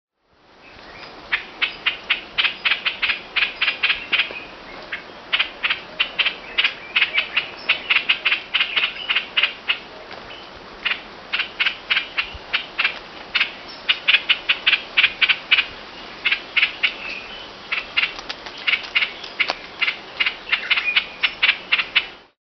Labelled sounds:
Cabanis's Greenbul (Phyllastrephus cabanisi)
- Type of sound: call
- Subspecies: sucosus
- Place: Gwassi Hills, Kenya
- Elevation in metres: 2100
- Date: 2012-02-23 15:30